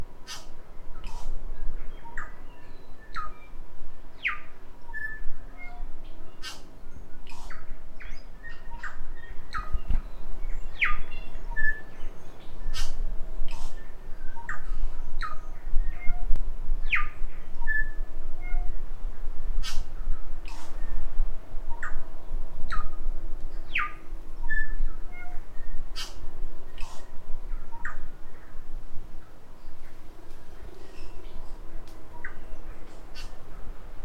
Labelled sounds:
New Zealand Bellbird (Anthornis melanura)
- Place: Ulva Island, New Zealand
- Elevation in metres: 30
- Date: 2011-11-11